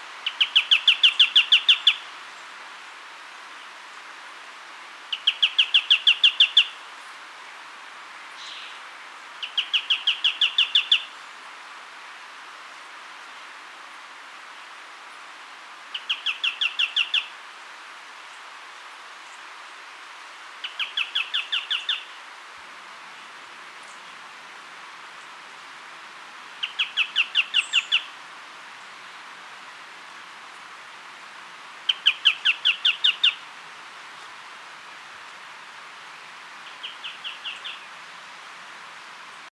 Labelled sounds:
Ochre-flanked Tapaculo (Eugralla paradoxa)